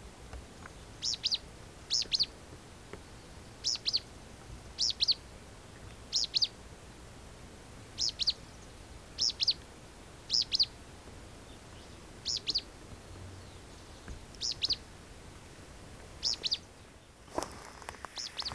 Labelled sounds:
Pale-breasted Spinetail (Synallaxis albescens)
- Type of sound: song